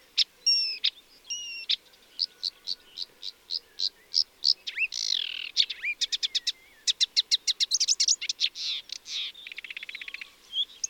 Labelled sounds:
Marsh Warbler (Acrocephalus palustris)
- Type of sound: song